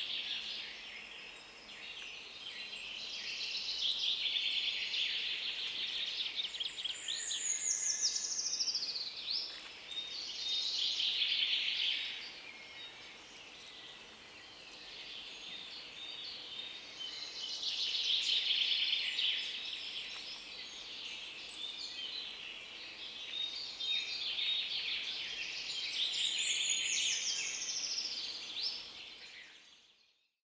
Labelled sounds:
Eurasian Treecreeper (Certhia familiaris)
- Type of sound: song